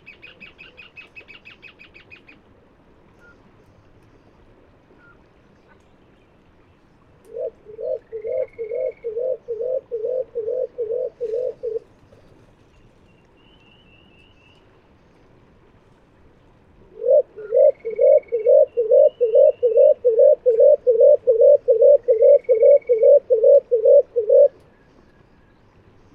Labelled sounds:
White-winged Collared Dove (Streptopelia reichenowi)
- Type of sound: song